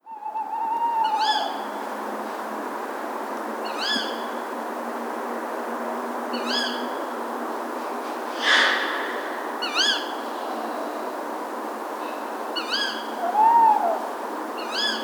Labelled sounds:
Tawny Owl (Strix aluco)
- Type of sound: call, song
- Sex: female, male
- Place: Tychy, Tychy, śląskie, Poland
- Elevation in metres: 240
- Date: 2019-02-06 19:30
- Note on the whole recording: The same birds as XC455242. High pass filter 250 Hz. ZOOM H1